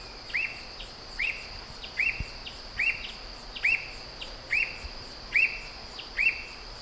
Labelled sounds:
Squirrel Cuckoo (Piaya cayana)
- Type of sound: call
- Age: adult
- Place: Parauapebas, State of Pará, Brazil
- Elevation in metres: 200
- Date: 2018-06-23 10:02